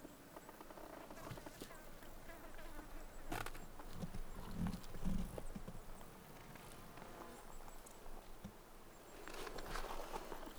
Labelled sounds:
Nymph-like Grasshopper (Chorthippus pulloides)
- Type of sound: calling song